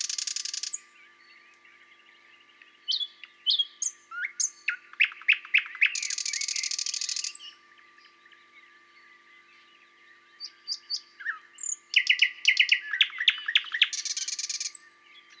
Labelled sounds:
Thrush Nightingale (Luscinia luscinia)